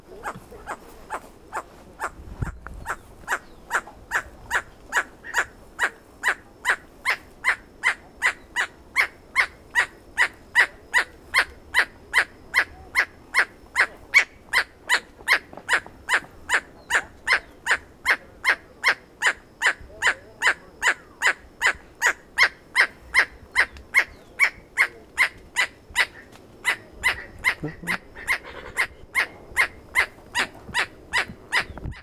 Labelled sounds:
Black-throated Toucanet (Aulacorhynchus atrogularis)
- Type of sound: call, song
- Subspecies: cyanolaemus
- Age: adult
- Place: San Martín: Afluente ca. 30 km NE of Florida, Peru
- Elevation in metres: 1400
- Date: 2022-11-13 15:30